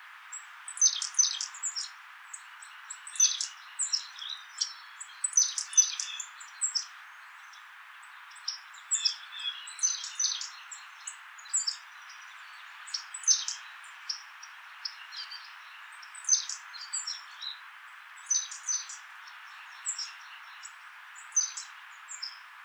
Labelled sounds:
Carolina Chickadee (Poecile carolinensis)
- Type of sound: call
- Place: Chapel Hill, Orange County, North Carolina, United States
- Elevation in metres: 80
- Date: 2024-02-01 08:30